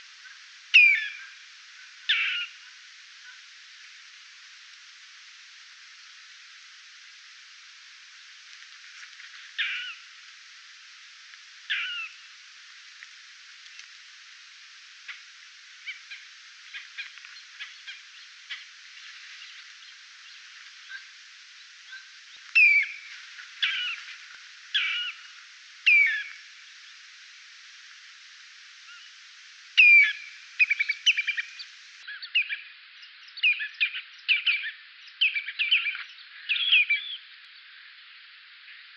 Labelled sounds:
Common Redshank (Tringa totanus)
- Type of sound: call
- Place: Momas, Pyrénées-Atlantiques, Aquitaine, France
- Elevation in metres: 150
- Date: 2013-09-09 12:00
- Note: New recording of Tringa totanus with these strange hoarse shouts (like XC147180). Thank you in advance for your help. Bernard